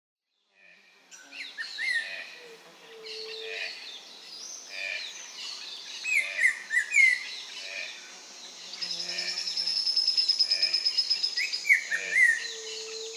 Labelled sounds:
Black-throated Grosbeak (Saltator fuliginosus)
- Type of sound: song
- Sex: male
- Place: Intervales State Park. Carmo road, Brazil
- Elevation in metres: 900
- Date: 2013-12-27 08:30